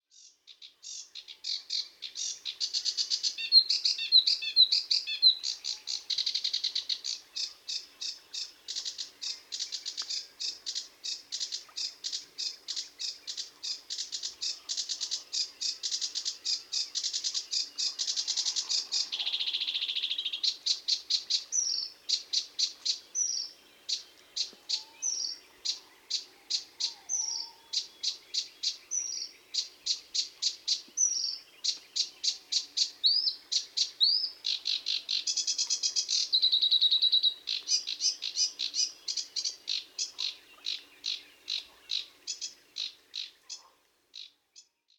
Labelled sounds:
Sedge Warbler (Acrocephalus schoenobaenus)
- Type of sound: song
- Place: Saint-Martin-le-Mault, Haute-Vienne, Nouvelle-Aquitaine, France
- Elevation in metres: 220
- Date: 2021-05-05 05:16